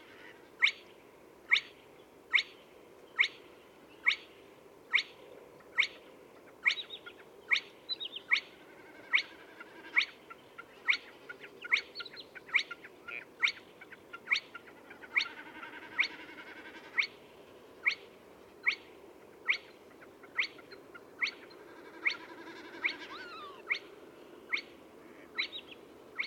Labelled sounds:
Spotted Crake (Porzana porzana)
- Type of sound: song